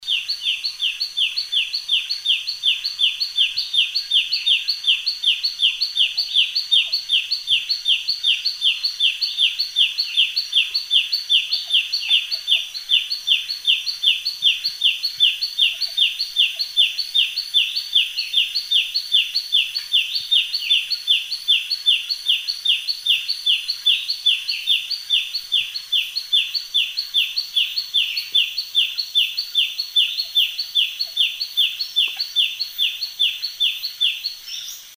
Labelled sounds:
Little Spiderhunter (Arachnothera longirostra)
- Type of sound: song
- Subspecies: buettikoferi
- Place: Danum Valley Field Centre, Danum Valley, Sabah, Borneo, Malaysia
- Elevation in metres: 160
- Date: 2008-06-24